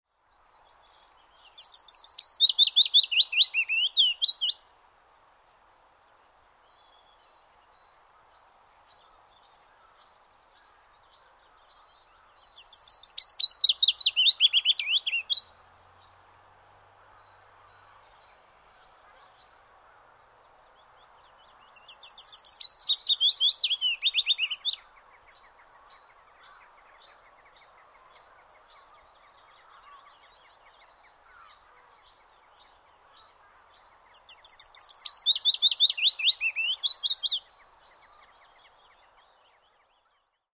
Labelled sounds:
Willow Warbler (Phylloscopus trochilus)
- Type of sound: song
- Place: Knockentiber-Springside disused railwayline, United Kingdom
- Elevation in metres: 30
- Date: 2017-04-18 10:47